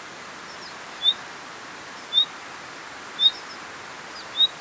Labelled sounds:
Common Nightingale (Luscinia megarhynchos)
- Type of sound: call
- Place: Castricum, Castricum, Noord-Holland, Netherlands
- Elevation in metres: 10
- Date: 2019-08-21 08:00